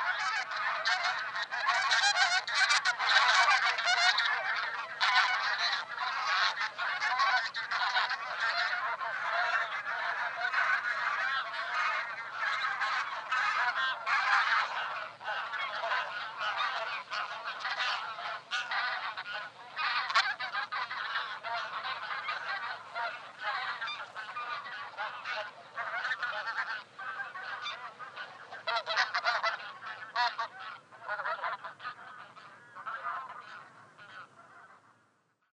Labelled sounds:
Taiga Bean Goose (Anser fabalis)
- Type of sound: call